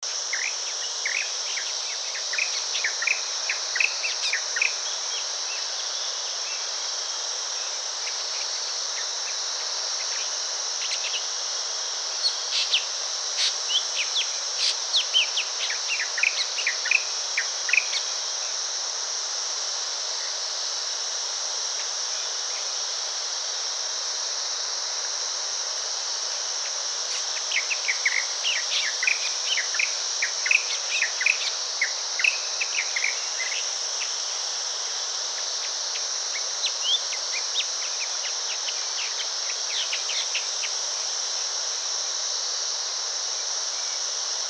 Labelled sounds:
Bronzed Drongo (Dicrurus aeneus)
- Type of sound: song
- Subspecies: aeneus
- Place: Yongkala side-valley, Bhutan
- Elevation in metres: 1500
- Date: 2019-11-13 11:54
- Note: In the hotter parts of the day, not with full lungs but still